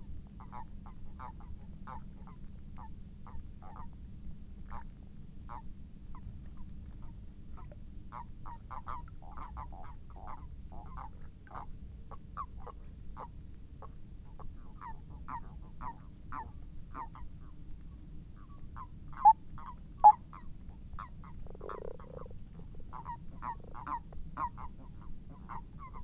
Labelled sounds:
Common Toad (Bufo bufo)
- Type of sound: advertisement call